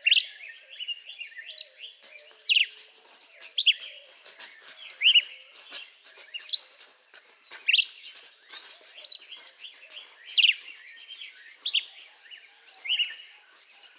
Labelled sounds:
Yellow-green Vireo (Vireo flavoviridis)
- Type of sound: song